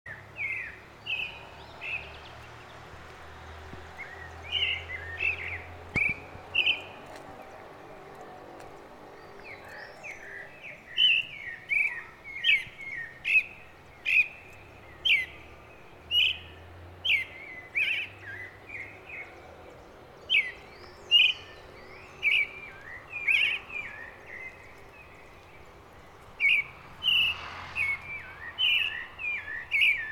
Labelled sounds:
Creamy-bellied Thrush (Turdus amaurochalinus)
- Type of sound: song
- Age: adult
- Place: Foz do Iguaçu, Foz do Iguaçu, Paraná, Brazil
- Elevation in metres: 180
- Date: 2020-09-25 05:57